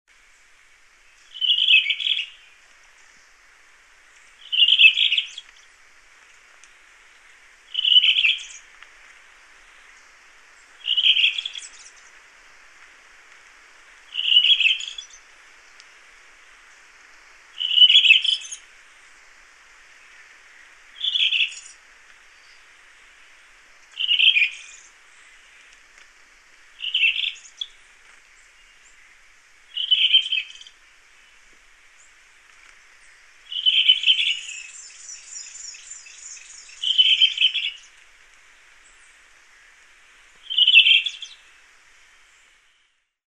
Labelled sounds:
Glossy-black Thrush (Turdus serranus)
- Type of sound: song
- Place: Yacambu NP, Lara, Venezuela
- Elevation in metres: 1300
- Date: 1997-03-08 09:00
- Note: ID certainty 100%. (Archiv. tape 54 side A track 21 seq. A)